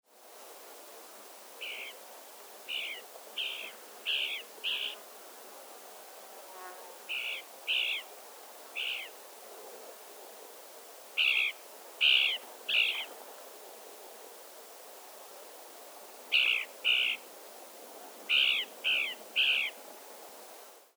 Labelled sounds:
Grass Wren (Cistothorus platensis)
- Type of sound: call
- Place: Parque Natural Los Nevados, Colombia
- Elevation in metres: 4100
- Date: 2017-02-09 10:10
- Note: See XC375601. Habitat: paramo